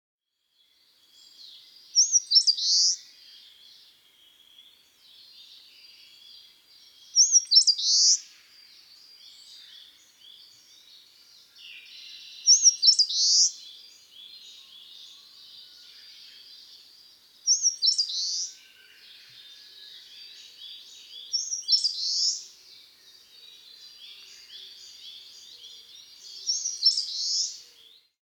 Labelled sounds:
Eastern Crowned Warbler (Phylloscopus coronatus)
- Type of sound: song
- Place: Karuizawa forest, Nagano Prefecture, Japan
- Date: 2015-05-18 6:00